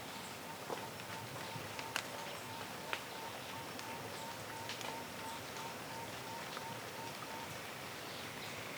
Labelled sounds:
Spotted Bamboowren (Psilorhamphus guttatus)
- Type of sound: call, song
- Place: Miracatu, São Paulo, Brazil
- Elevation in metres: 50
- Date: 2023-10-14 07:00